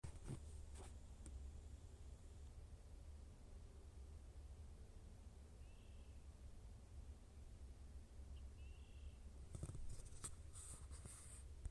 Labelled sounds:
Water Rail (Rallus aquaticus)
- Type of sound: song
- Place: Leucate, Aude, Occitanie, France
- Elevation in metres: 5
- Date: 2017-04-24 23:30
- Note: Sing during the night. One song every 10 seconds with breaks. Never hear this before!